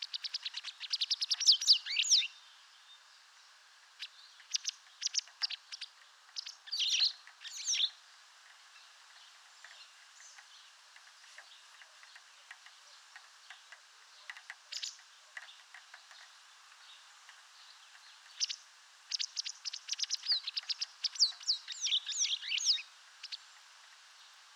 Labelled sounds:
White Wagtail (Motacilla alba)